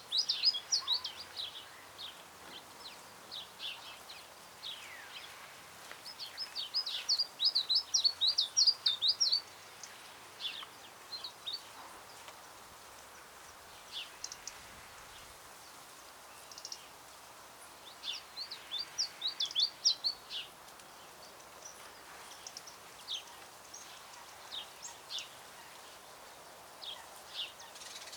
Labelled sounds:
Common Chiffchaff (Phylloscopus collybita)
- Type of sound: song